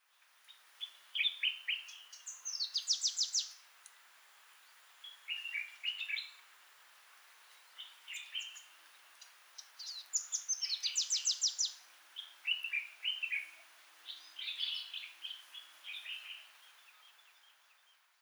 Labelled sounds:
Variable Sunbird (Cinnyris venustus)
- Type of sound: song
- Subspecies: venustus
- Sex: male
- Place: Parc forestier de Hann, Dakar, Senegal
- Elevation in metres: 10
- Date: 2016-12-12 16:30